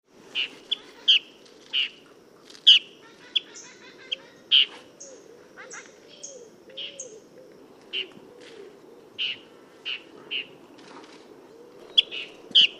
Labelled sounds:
Long-tailed Triller (Lalage leucopyga)
- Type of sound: call, song
- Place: Ouvea, New Caledonia, France
- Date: 2009-06-30